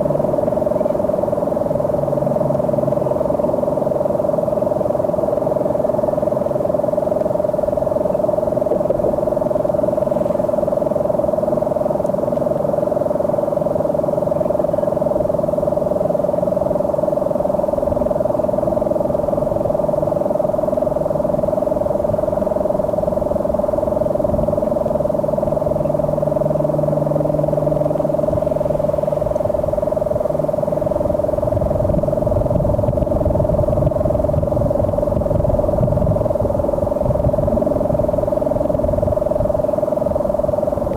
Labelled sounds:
Lesser Nighthawk (Chordeiles acutipennis)
- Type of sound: call